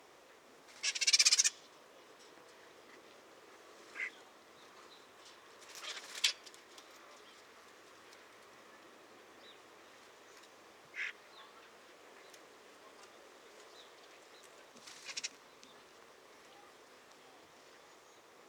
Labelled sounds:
Spotless Starling (Sturnus unicolor)
- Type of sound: alarm call, call, rattle call
- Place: Leucate, Aude, Languedoc-Roussillon, France
- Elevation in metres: 40
- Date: 2021-05-12 07:00